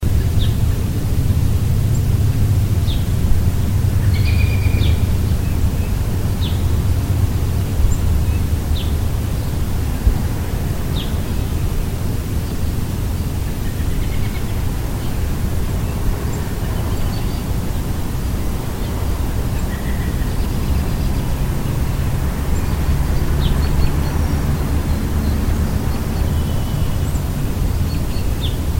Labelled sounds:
House Sparrow (Passer domesticus)
- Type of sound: call
- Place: Relative's yard, Briarcliff Manor, New York, United States
- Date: 2015-04-06 18:30